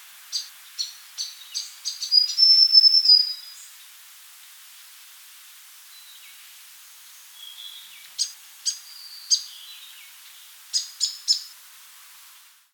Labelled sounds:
Grey Fantail (Rhipidura albiscapa)
- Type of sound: call, song
- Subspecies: albiscapa
- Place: Fern Glade Track, Wellington Park, Tasmania, Australia
- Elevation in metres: 480
- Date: 2017-08-21 15:30